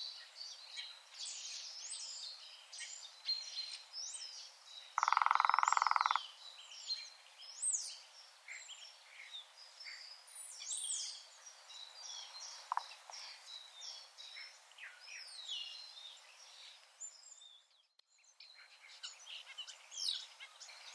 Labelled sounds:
Lesser Spotted Woodpecker (Dryobates minor)
- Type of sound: drumming